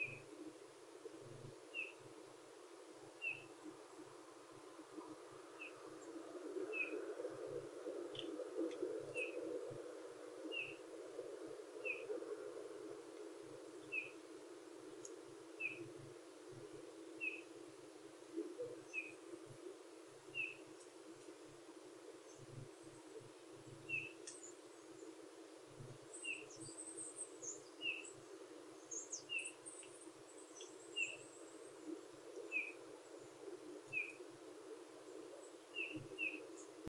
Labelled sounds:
Eurasian Bullfinch (Pyrrhula pyrrhula)
- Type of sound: call